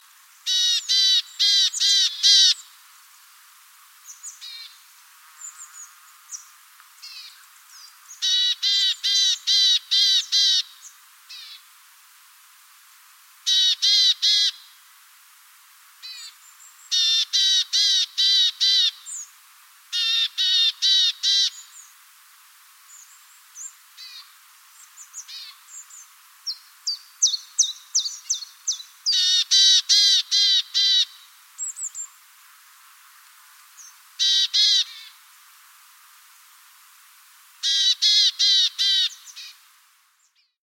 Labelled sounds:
Willow Tit (Poecile montanus)
- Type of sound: alarm call
- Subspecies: rhenanus
- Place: Chaux-Neuve, Doubs, Franche-Comté, France
- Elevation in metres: 1400
- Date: 2014-09-05 12:30